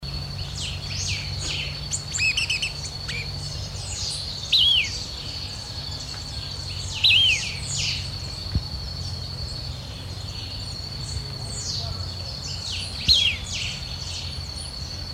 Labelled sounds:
Small-billed Elaenia (Elaenia parvirostris)
- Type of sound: call
- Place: Salta: Vaqueros, 12 km N Salta, Argentina
- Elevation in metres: 1200
- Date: 2000-01-24 09:15
- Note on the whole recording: Id? Seen well (for what it is worth). In hedgerow of small trees next to fallow fields with scattered bushes. Tape ref. (A 311-341)